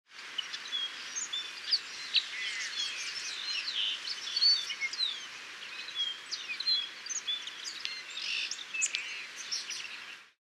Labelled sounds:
Greyish Baywing (Agelaioides badius)